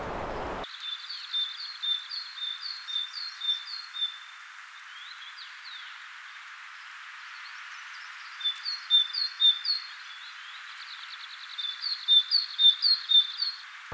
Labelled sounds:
Great Tit (Parus major)
- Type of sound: song
- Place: Rechka Mishiha village at Baikal Ringing Station, Tankhoy, Irkutsk, Russian Federation
- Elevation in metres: 461
- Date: 2018-05-30 04:54